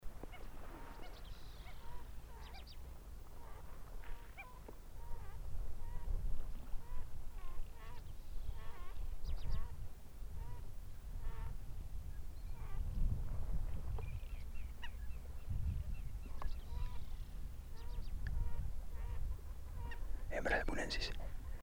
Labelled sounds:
Puna Teal (Spatula puna)
- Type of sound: call
- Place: A 4 km al SW de Abra Pampa, Jujuy, Argentina
- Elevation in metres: 3500
- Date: 2012-02-12 18:00